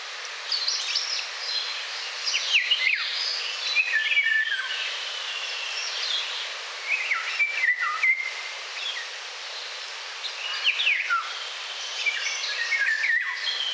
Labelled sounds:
Eurasian Golden Oriole (Oriolus oriolus)